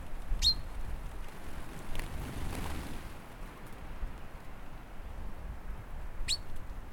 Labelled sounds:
Common Chaffinch (Fringilla coelebs)
- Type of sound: call
- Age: adult
- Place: Isle of Rum, Scotland, United Kingdom
- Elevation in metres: 10
- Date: 2021-01-31 10:41